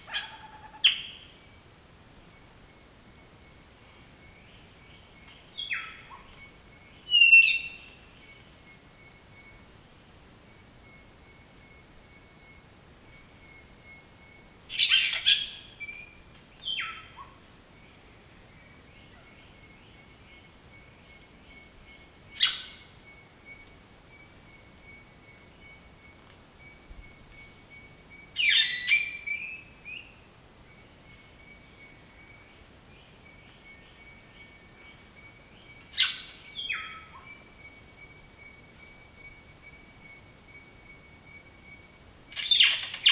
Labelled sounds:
Tooth-billed Bowerbird (Scenopoeetes dentirostris)
- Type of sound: song